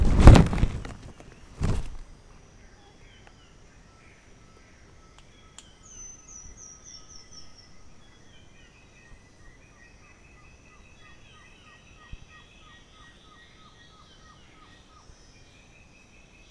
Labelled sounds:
Rio Madeira Stipplethroat (Epinecrophylla amazonica)
- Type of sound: song
- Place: Peru
- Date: 2009-07-21